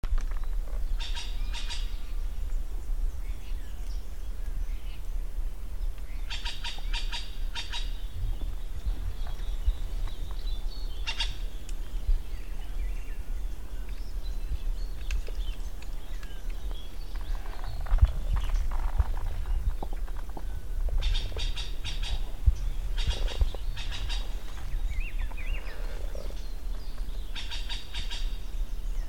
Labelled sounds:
White-tailed Jay (Cyanocorax mystacalis)
- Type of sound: alarm call
- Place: Quebrada Shambo, Zona Reservada Laquipampa, Ferrenafe, Lambayeque, Peru
- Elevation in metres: 1800
- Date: 2006-02-18 13:01